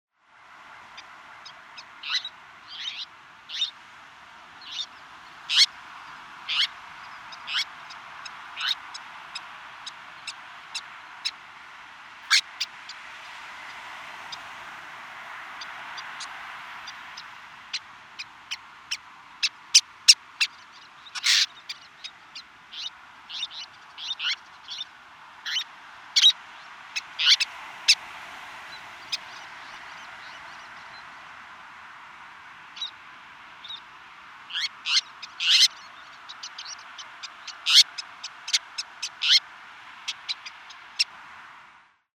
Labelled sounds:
Least Tern (Sternula antillarum)
- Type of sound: call, flight call, aggressive calls
- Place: beach south of Seacoast Drive, Imperial Beach, San Diego County, California, United States
- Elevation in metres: 0
- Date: 2011-06-11 10:40